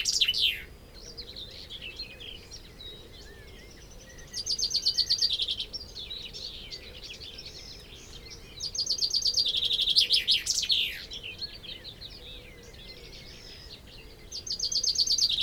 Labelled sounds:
Common Chaffinch (Fringilla coelebs)
- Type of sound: song